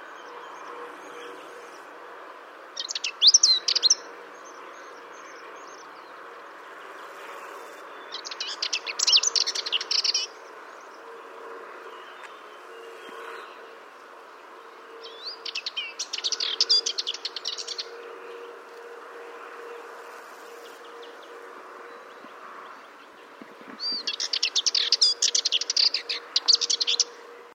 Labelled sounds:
Eastern Subalpine Warbler (Curruca cantillans)
- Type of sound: song